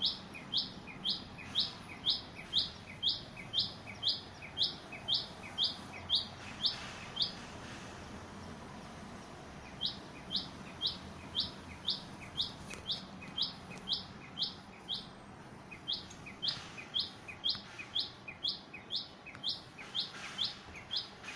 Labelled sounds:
Common Tailorbird (Orthotomus sutorius)